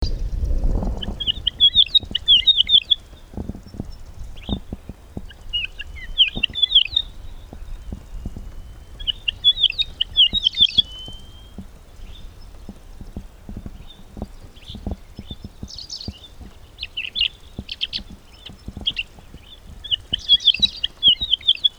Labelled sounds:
Large-billed Lark (Galerida magnirostris)
- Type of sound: imitation, song
- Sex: male
- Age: adult
- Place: Kolksfontein farm area, Philippolis rd, Philippolis, Free State, South Africa
- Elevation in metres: 1500
- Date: 2021-12-20 10:00